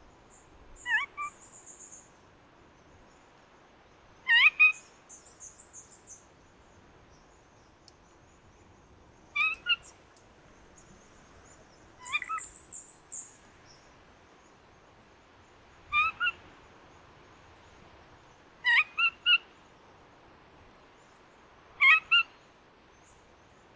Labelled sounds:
Green Rosella (Platycercus caledonicus)
- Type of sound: call